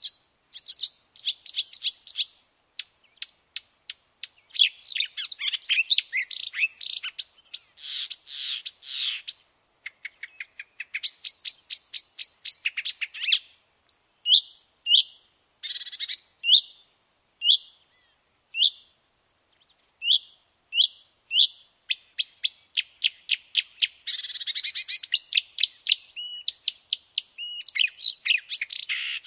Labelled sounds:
Marsh Warbler (Acrocephalus palustris)